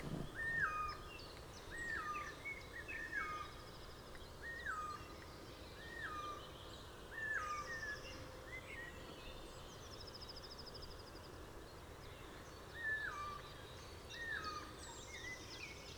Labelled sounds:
Eurasian Jay (Garrulus glandarius)
- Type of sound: call
- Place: Strijbeek, Alphen-Chaam, Noord-Brabant, Netherlands
- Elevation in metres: 10
- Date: 2018-04-15 10:00
- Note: Het geluid kwam uit het bos met overwegend dennen, misschien een bosuil?